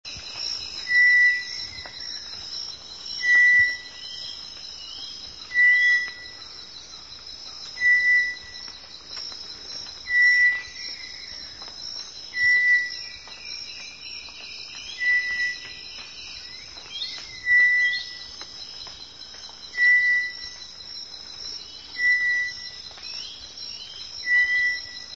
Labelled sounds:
Cinereous Tinamou (Crypturellus cinereus)
- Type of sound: song
- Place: La Selva Lodge, Sucumbios/Napo, Ecuador
- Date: 1990-07-26